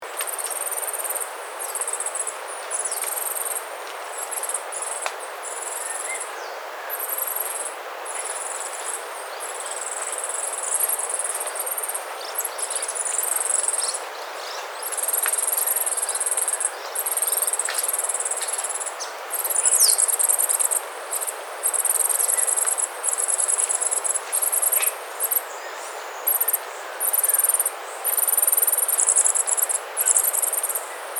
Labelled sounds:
Pearled Treerunner (Margarornis squamiger)
- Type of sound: call?
- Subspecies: perlatus
- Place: Reserva Tapichalaca, Valladolid, Zamora-Chinchipe, Ecuador
- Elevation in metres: 2300
- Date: 2007-12-28 15:00
- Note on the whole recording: given from a pair on the edge of a mixed flock